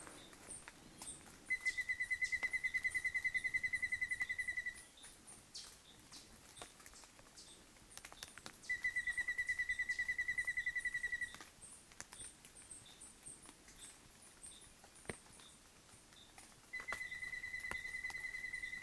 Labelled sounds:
Chestnut Antpitta (Grallaria blakei)
- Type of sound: song
- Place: Trocha Mono, Reserva Abra Patricia-Alto Nieva, Amazonas, Peru
- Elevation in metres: 2310
- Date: 2011-06-15 07:04
- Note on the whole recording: After playback. Distance to mic. 6m, seen on or within 0.2m of ground